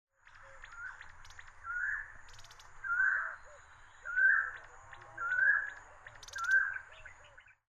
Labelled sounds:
Levaillant's Cuckoo (Clamator levaillantii)
- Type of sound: song
- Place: Atewa Farmbush, Sagyimase, Ghana
- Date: 2022-03-12 09:00